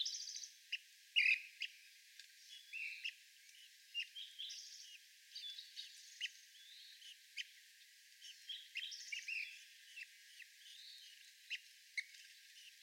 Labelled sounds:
Ash-throated Flycatcher (Myiarchus cinerascens)